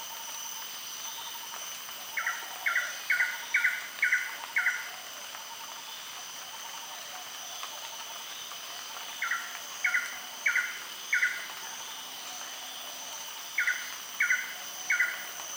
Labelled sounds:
Blue-eared Barbet (Psilopogon duvaucelii)
- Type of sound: call
- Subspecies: orientalis
- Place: Khao Ploi Waen, Amphoe Tha Mai, Chang Wat Chanthaburi, Thailand
- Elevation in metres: 110
- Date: 2019-08-20 07:30